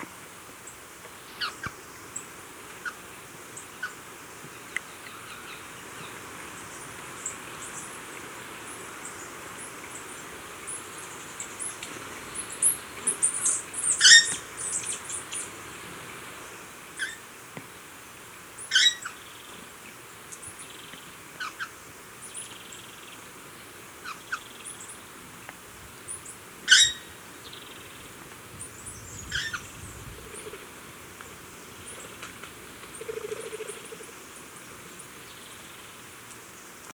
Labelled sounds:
Red-faced Parrot (Hapalopsittaca pyrrhops)
- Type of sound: call